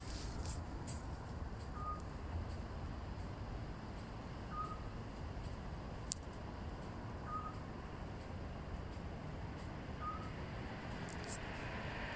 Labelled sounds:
Eurasian Scops Owl (Otus scops)
- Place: Mészáros Lőrinc utca (near Budapest), Budapest, Budapest, Hungary
- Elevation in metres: 120
- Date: 2020-07-04 21:00
- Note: Otus scops